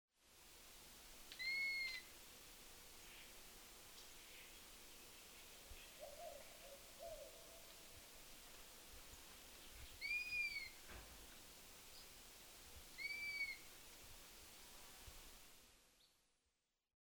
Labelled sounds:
Dusky-capped Flycatcher (Myiarchus tuberculifer)
- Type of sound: call
- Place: Cochise Stronghold, Dragoon Mountains, Cochise County, Arizona, United States
- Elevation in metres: 1500
- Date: 2017-04-07 08:34